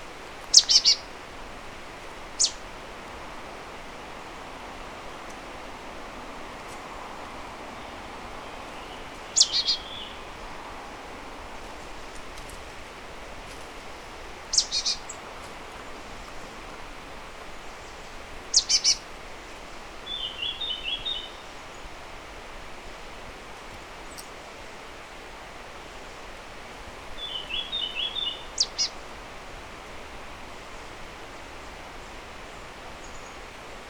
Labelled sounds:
Marsh Tit (Poecile palustris)
- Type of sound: call